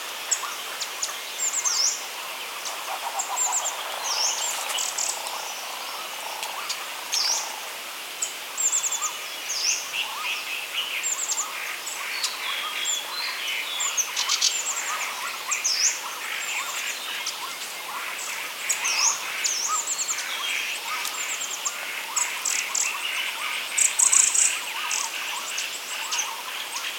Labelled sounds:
Black-throated Bushtit (Aegithalos concinnus)
- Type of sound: call
- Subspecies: annamensis
- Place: Mount Lang Bian, Lạc Dương, Lâm Đồng, Vietnam
- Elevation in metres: 1900
- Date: 2018-03-29 08:00
- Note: Small flock in open pine forest along summit track at 1900m